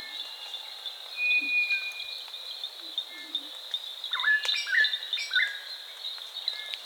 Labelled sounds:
La Selle Thrush (Turdus swalesi)
- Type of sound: song
- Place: Zapotén, Independencia, Dominican Republic
- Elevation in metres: 1400
- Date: 2012-03-19